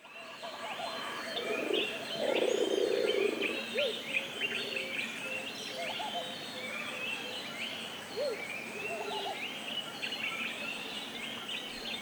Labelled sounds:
White-backed Night Heron (Gorsachius leuconotus)
- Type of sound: song
- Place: Wassadou, Tambacounda, Senegal
- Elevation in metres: 10
- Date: 2018-06-16 07:00
- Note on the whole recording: Vocalising at start of recording and at 0:18, 0:52, 1:08, 1:33, 2:06